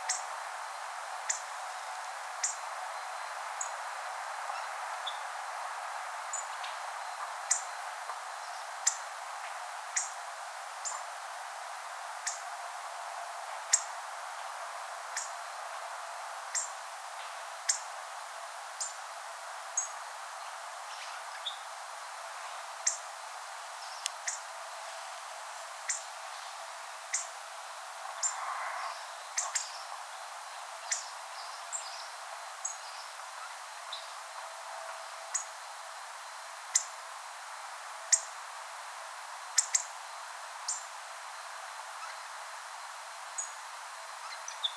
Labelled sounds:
Hawfinch (Coccothraustes coccothraustes)
- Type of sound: call